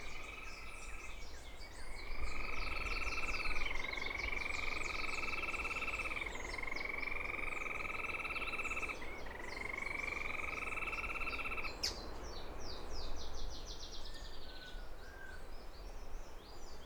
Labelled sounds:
Ash-colored Tapaculo (Myornis senilis)
- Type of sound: call